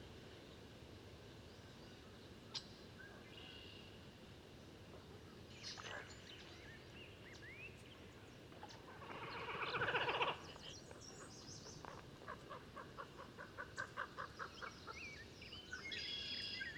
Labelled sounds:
Pied-billed Grebe (Podilymbus podiceps)